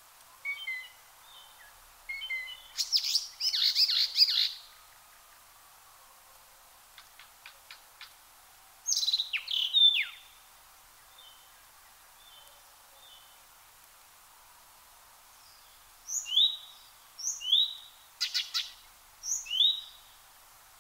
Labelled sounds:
Blyth's Reed Warbler (Acrocephalus dumetorum)